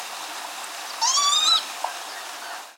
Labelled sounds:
Northern Lapwing (Vanellus vanellus)
- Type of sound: call
- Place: Nordfriesland (near Reußenköge), Schleswig-Holstein, Germany
- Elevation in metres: 0
- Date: 2018-09-16 20:30